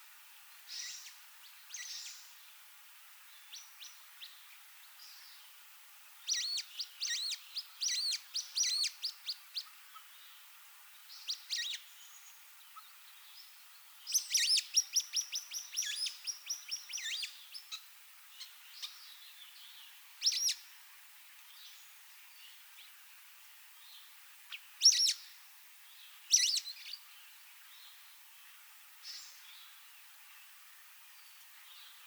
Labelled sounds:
Sulphur-bellied Flycatcher (Myiodynastes luteiventris)
- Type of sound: song